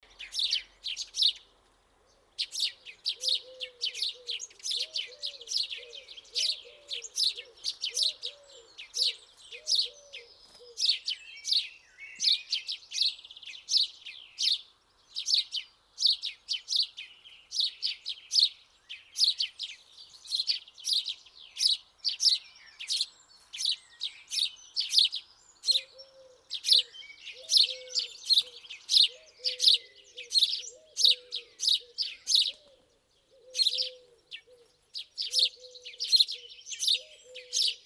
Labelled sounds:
House Sparrow (Passer domesticus)
- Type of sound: call
- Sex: female, male
- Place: Ryedale District (near Helperthorpe), North Yorkshire, England, United Kingdom
- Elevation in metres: 80
- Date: 2013-06-06 05:15
- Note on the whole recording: House sparrow soundscape ... with tree sparrow ... open mics on clothes line pegs attached to twigs ... unfiltered